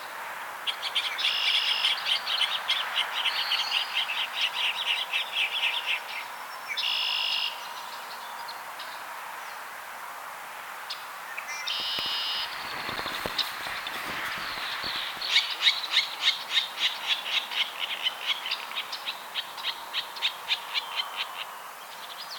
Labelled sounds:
Virginia Rail (Rallus limicola)
- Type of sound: call
- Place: Patton Township (near Port Matilda), Centre County, Pennsylvania, United States
- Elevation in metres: 420
- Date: 2020-05-17 10:30